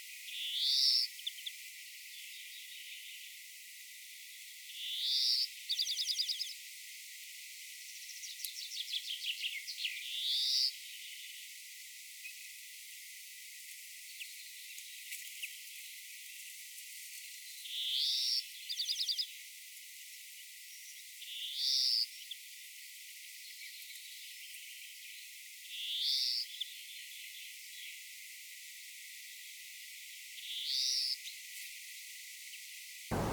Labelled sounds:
European Greenfinch (Chloris chloris)
- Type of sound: call